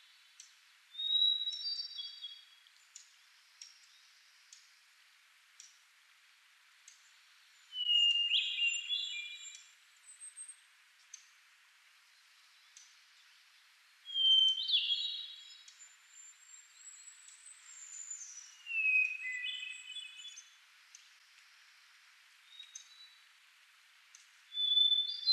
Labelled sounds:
Hermit Thrush (Catharus guttatus)
- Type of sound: song